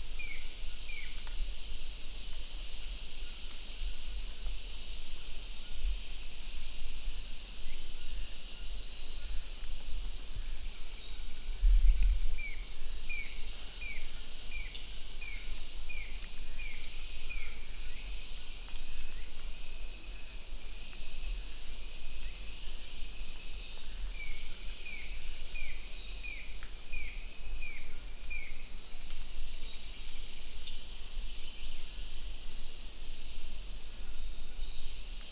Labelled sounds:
Yellow-throated Antwren (Myrmotherula ambigua)
- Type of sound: song